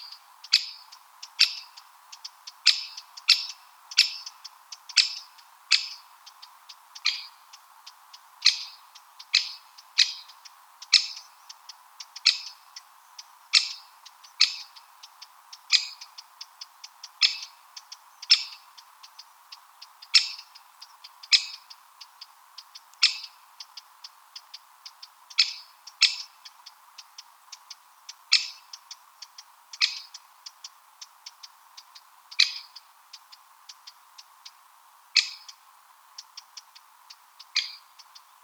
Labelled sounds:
Great Spotted Woodpecker (Dendrocopos major)
- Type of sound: alarm call